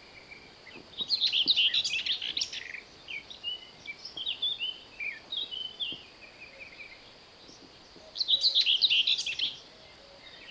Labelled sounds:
Common Whitethroat (Curruca communis)